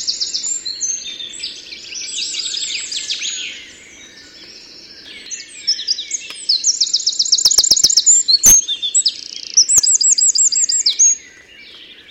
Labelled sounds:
Eurasian Wren (Troglodytes troglodytes)
- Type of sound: song